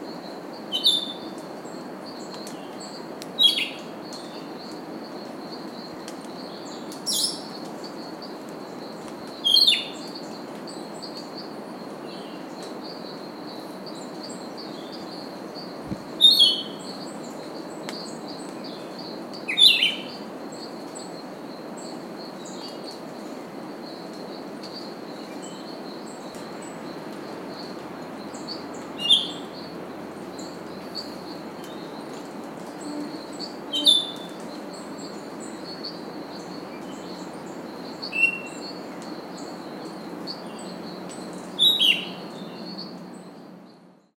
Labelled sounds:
Andean Solitaire (Myadestes ralloides)
- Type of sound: song